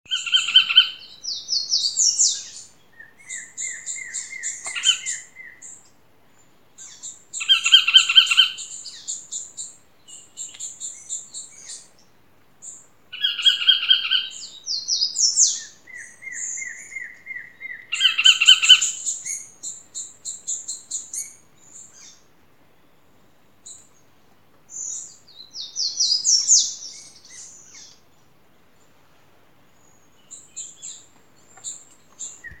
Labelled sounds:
White-bearded Antshrike (Biatas nigropectus)
- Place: Trilha dos Tucanos, Tapirai, São Paulo, Brazil
- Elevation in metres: 750
- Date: 2019-07-14 10:00